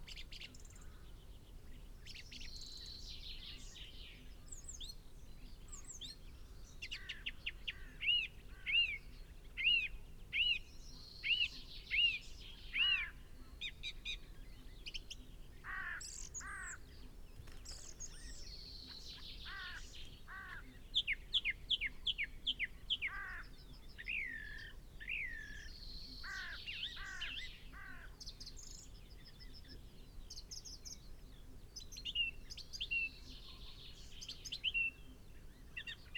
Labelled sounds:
Song Thrush (Turdus philomelos)
- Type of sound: song